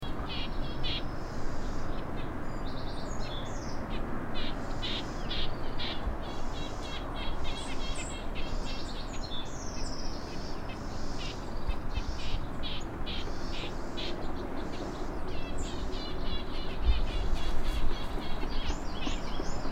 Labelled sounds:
Red-breasted Nuthatch (Sitta canadensis)
- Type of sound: call
- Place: Swan Lake, Victoria, Vancouver Island, BC, Canada
- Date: 2012-09-27 10:46